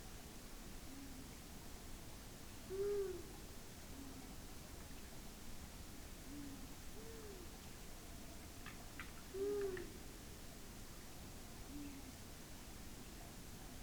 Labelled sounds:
Long-eared Owl (Asio otus)
- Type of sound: song